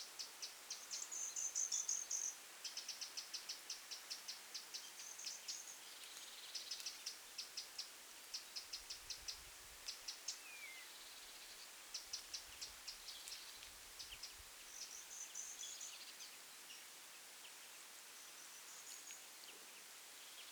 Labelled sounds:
Eurasian Wren (Troglodytes troglodytes)
- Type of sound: alarm call, call
- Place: Ouessant, Finistère, Bretagne, France
- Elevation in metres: 30
- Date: 2021-11-08 09:30